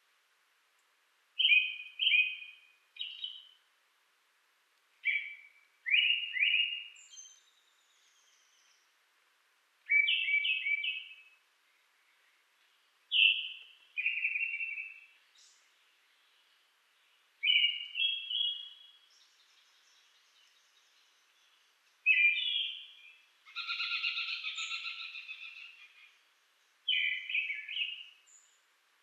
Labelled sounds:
Black Thrush (Turdus infuscatus)
- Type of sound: song